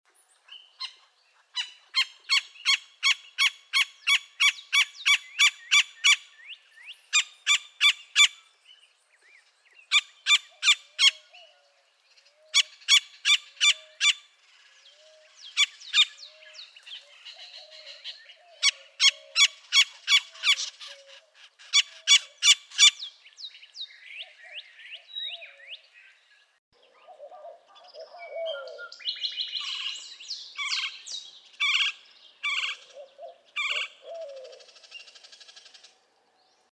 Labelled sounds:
Gila Woodpecker (Melanerpes uropygialis)
- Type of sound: call
- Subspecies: uropygialis
- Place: Arroyo Uvalama, Álamos, Sonora, Mexico
- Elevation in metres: 400
- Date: 2018-07-19 06:27
- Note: what sounds like perhaps a young bird or the soft calling of an interacting adult is behind the main recording after 0:16; interval altered at 0:27 and a churr series added from minutes later; = M. u. fuscescens of other lists